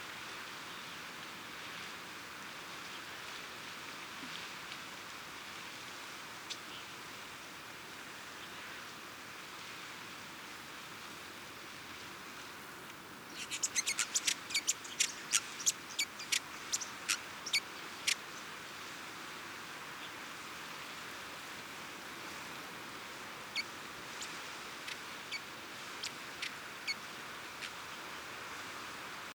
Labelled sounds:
Hyacinth Visorbearer (Augastes scutatus)
- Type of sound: song